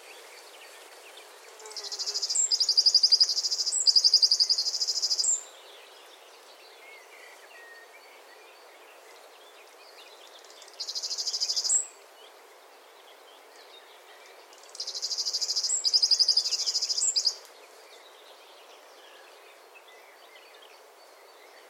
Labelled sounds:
River Warbler (Locustella fluviatilis)
- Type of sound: song